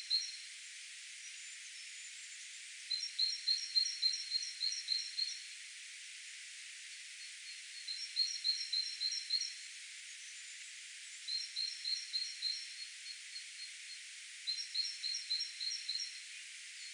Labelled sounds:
Great Tit (Parus major)
- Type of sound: call